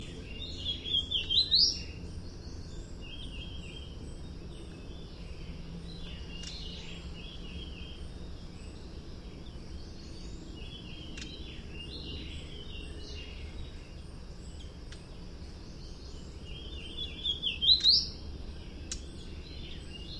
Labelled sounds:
Golden-crowned Warbler (Basileuterus culicivorus)
- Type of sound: song
- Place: Cerro San Juan, Ixtaczoquitlan Veracruz., Mexico
- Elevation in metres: 1000
- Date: 2015-07-18 09:00